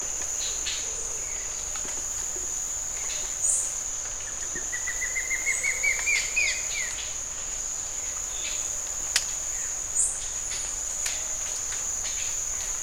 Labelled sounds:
Greyish Mourner (Rhytipterna simplex)
- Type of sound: call, song
- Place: Caño Colorado, Monagas, Venezuela
- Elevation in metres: 0
- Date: 1994-03-05
- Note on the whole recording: ID certainty 100%. (Archiv. tape 8 side A track 44 seq. B)